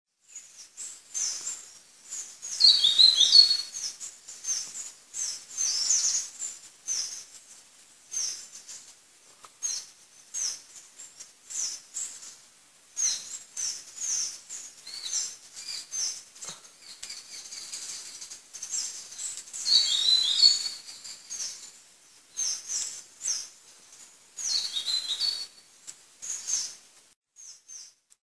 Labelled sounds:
Grey-headed Canary-flycatcher (Culicicapa ceylonensis)
- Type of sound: call
- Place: Neelikkal, Silent Valley National Park (near Padavayal), Palakkad, Kerala, India
- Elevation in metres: 950
- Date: 2014-02-08 09:00
- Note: Evergreen forest. recording cropped